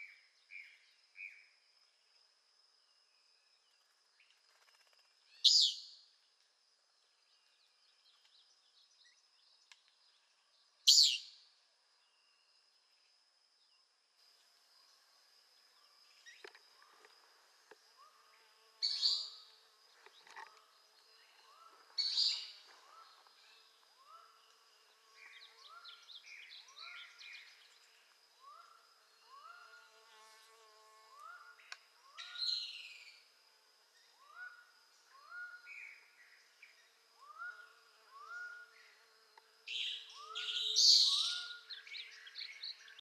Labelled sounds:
Thick-billed Kingbird (Tyrannus crassirostris)